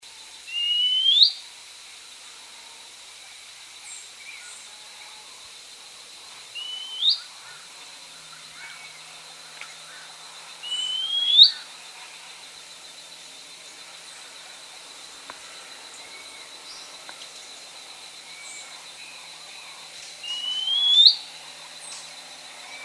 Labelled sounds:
Loja Tyrannulet (Zimmerius flavidifrons)
- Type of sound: call?
- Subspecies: flavidifrons
- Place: Celica, Loja, Ecuador
- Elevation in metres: 2000
- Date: 2003-09-07 07:00